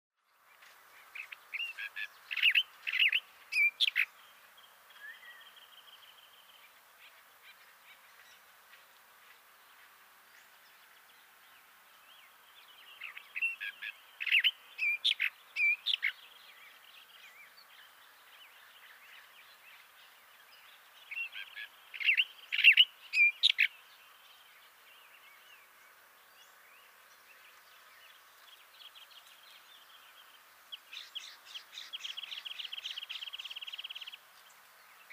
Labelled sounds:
California Thrasher (Toxostoma redivivum)
- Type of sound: song
- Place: Rice Canyon, Chula Vista, San Diego County, California, United States
- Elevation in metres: 90
- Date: 2015-04-11 18:02
- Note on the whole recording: singing a few meters off the ground on top of a bush in the canyon